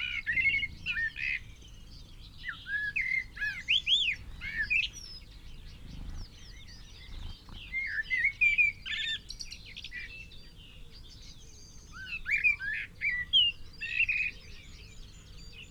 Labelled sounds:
Common Blackbird (Turdus merula)